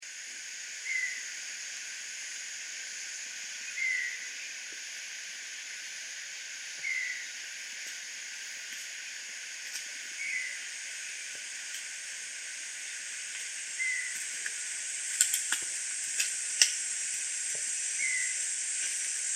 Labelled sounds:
Grey-cheeked Nunlet (Nonnula frontalis)
- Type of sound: call
- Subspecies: stulta
- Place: Rancho Frio, Parque Nacional Darien, Darien, Panama
- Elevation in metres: 90
- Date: 2014-09-15 14:00